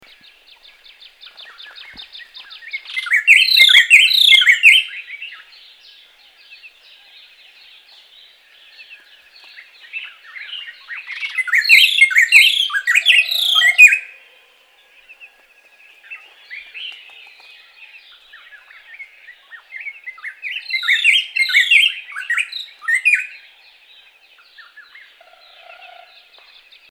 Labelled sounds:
White-browed Robin-Chat (Cossypha heuglini)
- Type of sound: song
- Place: Malawi - Luwawa Forest Lodge area, Mzimba, Northern Region, Malawi
- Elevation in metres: 1600
- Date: 2015-11-28 06:50